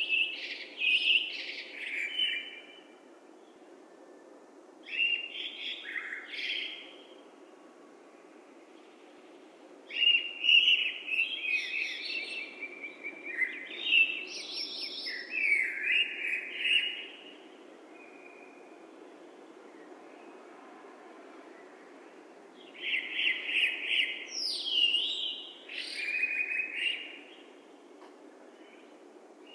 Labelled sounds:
Chinese Blackbird (Turdus mandarinus)
- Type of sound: dawn song